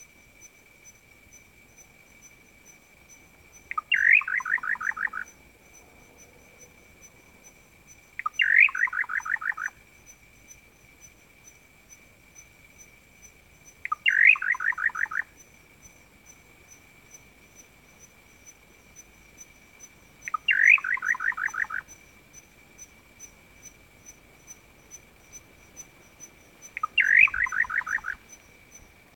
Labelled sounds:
Little Nightjar (Setopagis parvula)
- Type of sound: song